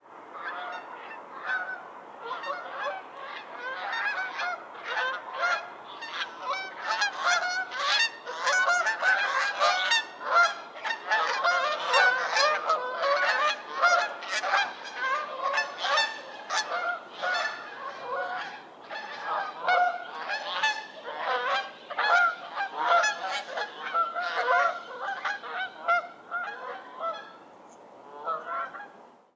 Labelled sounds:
Canada Goose (Branta canadensis)
- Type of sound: flight call
- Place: Umeå stad, Västerbottens län, Sweden
- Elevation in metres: 10
- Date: 2017-08-26 19:30